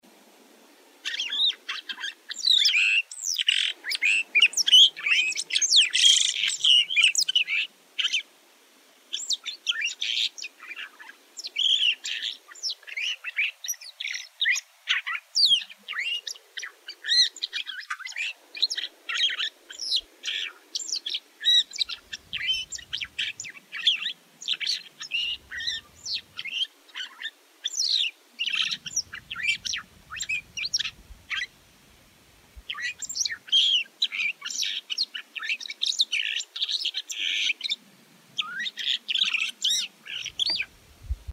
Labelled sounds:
Yellow-rumped Marshbird (Pseudoleistes guirahuro)
- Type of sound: call, song
- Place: Parque Nacional da Serra da Canastra, São Roque de Minas, Minas Gerais, Brazil
- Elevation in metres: 1300
- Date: 2018-07-20 11:00